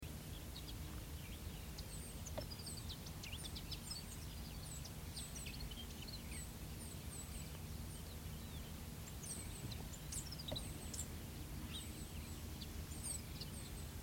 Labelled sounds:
Yellow-rumped Thornbill (Acanthiza chrysorrhoa)
- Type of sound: song
- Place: Werribee Treatment Plant, Victoria, Australia
- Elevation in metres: 0
- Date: 2021-11-02 08:15
- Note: Two birds feeding on the ground